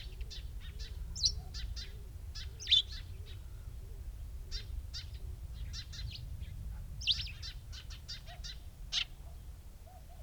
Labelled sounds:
Eurasian Tree Sparrow (Passer montanus)
- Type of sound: call